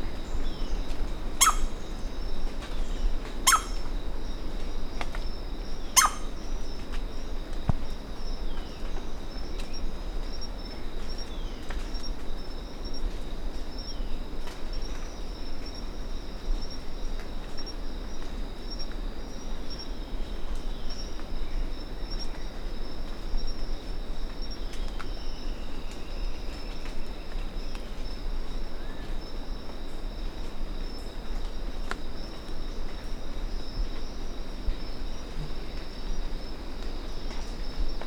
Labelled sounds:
Stresemann's Bristlefront (Merulaxis stresemanni)
- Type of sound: call